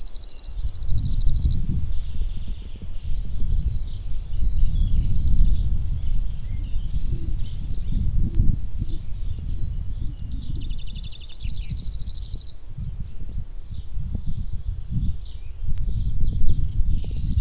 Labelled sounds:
Cirl Bunting (Emberiza cirlus)
- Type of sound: song
- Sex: male
- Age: adult
- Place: Arrondissement de Philippeville (near Philippeville), Namur, Région Wallonne, Belgium
- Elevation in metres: 240
- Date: 2023-05-18 11:00
- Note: Amplified